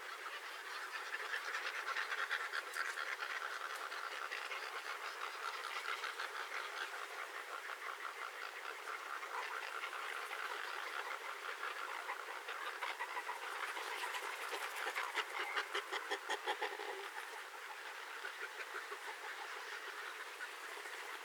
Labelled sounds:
Antarctic Petrel (Thalassoica antarctica)